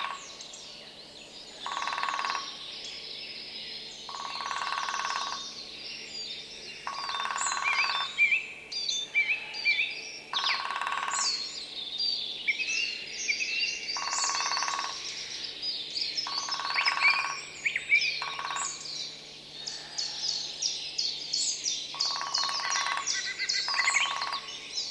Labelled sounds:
Lesser Spotted Woodpecker (Dryobates minor)
- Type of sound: drumming